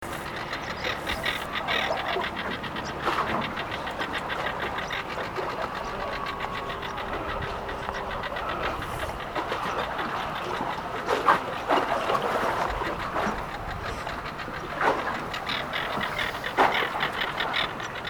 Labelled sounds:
Antarctic Tern (Sterna vittata)
- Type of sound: call
- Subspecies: georgiae
- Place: Grytviken, South Georgia, United Kingdom
- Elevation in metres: 0
- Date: 2016-04-01 09:30